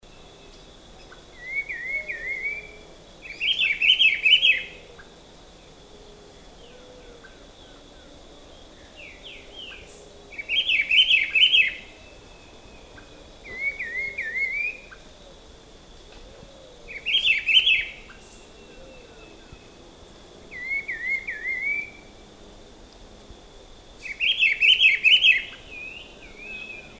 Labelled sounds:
Rufous-browed Peppershrike (Cyclarhis gujanensis)
- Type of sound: song
- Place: EE de Itaberá - Itaberá, SP, Brazil
- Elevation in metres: 651